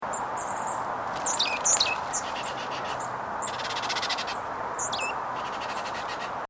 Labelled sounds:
Oak Titmouse (Baeolophus inornatus)
- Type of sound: song
- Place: Lafayette, Contra Costa County, California, United States
- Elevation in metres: 110
- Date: 2017-01-05 13:00
- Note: This song/call combination was given by two Oak Titmice fighting over food